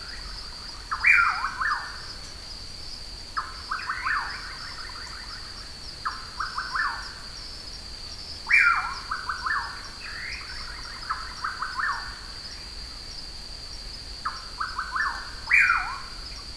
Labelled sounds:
Pauraque (Nyctidromus albicollis)
- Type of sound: song